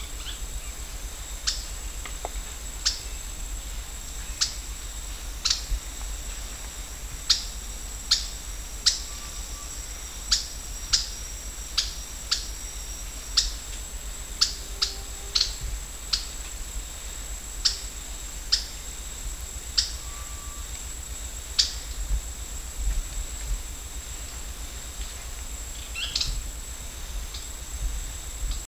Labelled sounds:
Chestnut-throated Spinetail (Synallaxis cherriei)
- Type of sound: song